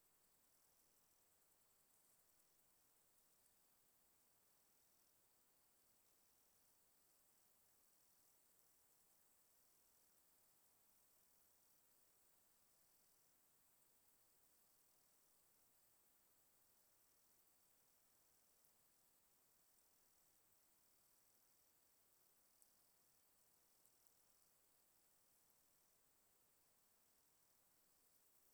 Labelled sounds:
Chorthippus binotatus
- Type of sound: calling song